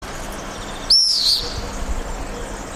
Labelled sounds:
Pallid Swift (Apus pallidus)
- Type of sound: flight call
- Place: Piedimonte Matese, Province of Caserta, Campania, Italy
- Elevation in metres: 170
- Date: 2013-04-30 07:00